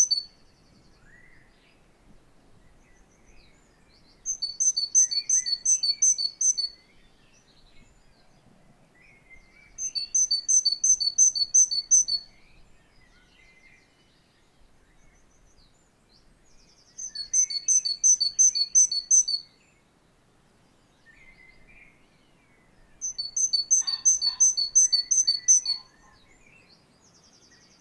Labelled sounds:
Great Tit (Parus major)
- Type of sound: song